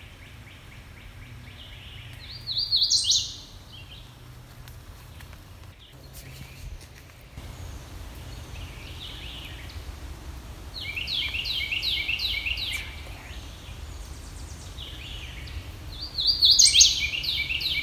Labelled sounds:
Hooded Warbler (Setophaga citrina)
- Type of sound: song